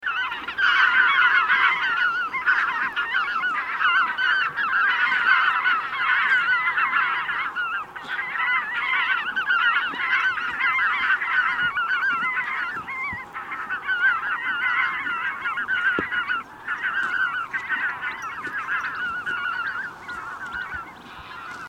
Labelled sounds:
Lesser White-fronted Goose (Anser erythropus)
- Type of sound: flight call
- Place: Hjälstaviken, Enköping Municipality, Uppsala län, Sweden
- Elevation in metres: 0
- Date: 2022-09-03 16:00
- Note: Birds flying away from parabola